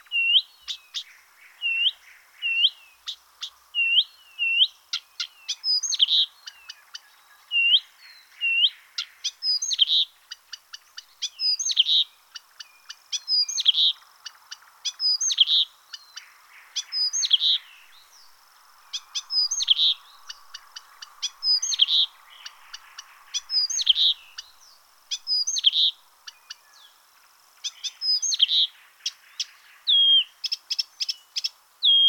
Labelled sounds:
Blyth's Reed Warbler (Acrocephalus dumetorum)